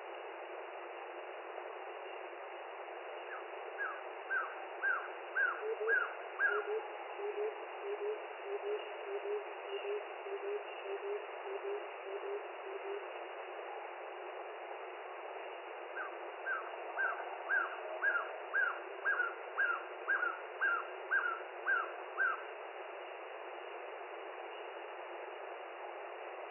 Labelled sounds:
Amazonian Trogon (Trogon ramonianus)
- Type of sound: song